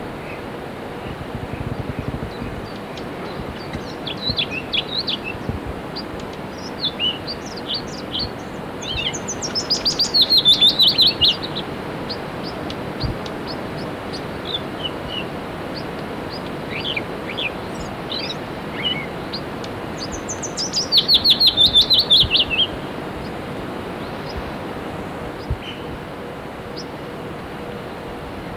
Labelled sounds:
European Pied Flycatcher (Ficedula hypoleuca)
- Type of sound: alarm call, subsong
- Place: Coepelduynen, Noordwijk, Zuid-Holland, Netherlands
- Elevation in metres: 10
- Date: 1995-04-23
- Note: Somewhat odd song and calls